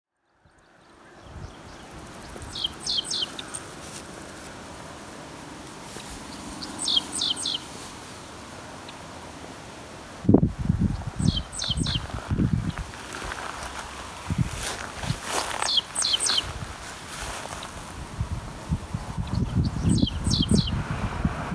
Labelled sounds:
Dickcissel (Spiza americana)
- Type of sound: song
- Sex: male
- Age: adult
- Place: St Vrain Rd, Boulder Cty, Colorado, United States
- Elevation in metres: 1600
- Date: 2021-06-29 16:26
- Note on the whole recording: Windy! Natural vocalizations from a tall damp grassy field with Russian Olives along the edge